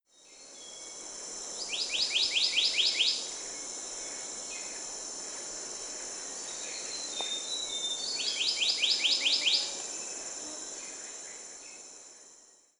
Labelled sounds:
Black-naped Monarch (Hypothymis azurea)
- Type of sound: song
- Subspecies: prophata
- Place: Sarawak; Sri Aman Division, Batang Ai National Park, Lubang Baya field station, Malaysia
- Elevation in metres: 150
- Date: 2017-10-12 10:00